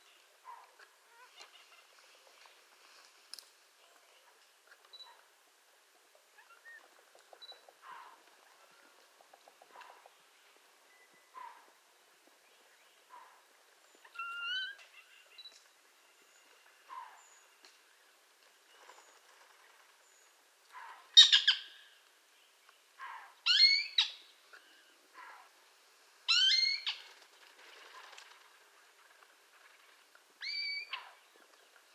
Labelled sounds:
Eared Quetzal (Euptilotis neoxenus)
- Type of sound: call